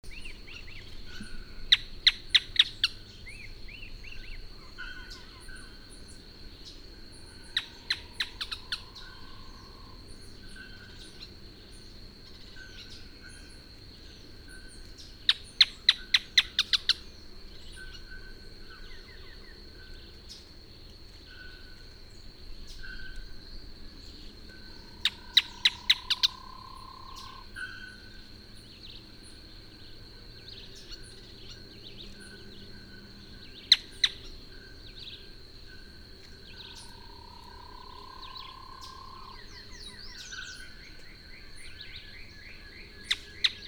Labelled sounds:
Canebrake Groundcreeper (Clibanornis dendrocolaptoides)
- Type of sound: song
- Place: Estrada da Graciosa, Paraná state, Brazil
- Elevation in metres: 850
- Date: 2002-12-02 06:40
- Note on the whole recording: montane forest - different individual from that in XC80782